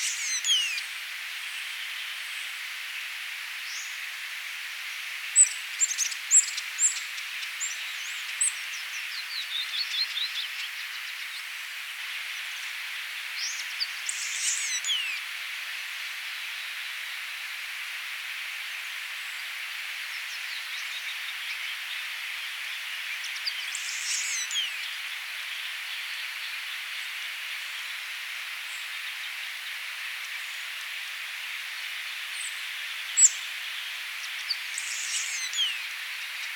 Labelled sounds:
Brown-capped Weaver (Ploceus insignis)